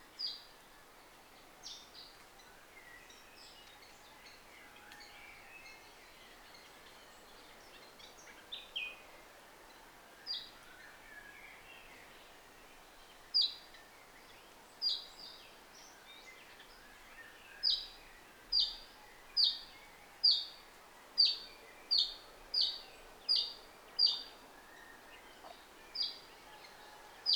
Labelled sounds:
Canary Islands Chiffchaff (Phylloscopus canariensis)